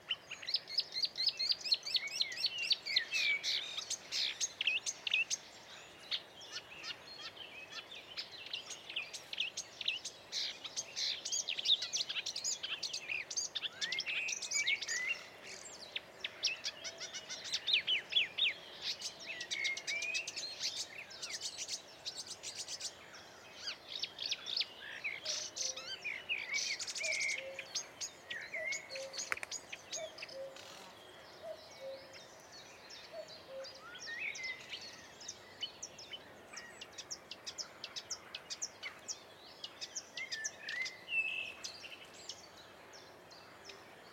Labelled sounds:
Marsh Warbler (Acrocephalus palustris)
- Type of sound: song
- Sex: male
- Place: Hensies, Hainaut, Wallonie, Belgium
- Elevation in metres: 20
- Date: 2021-06-16 11:00
- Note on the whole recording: ME66 + Mixpre 3, +12dB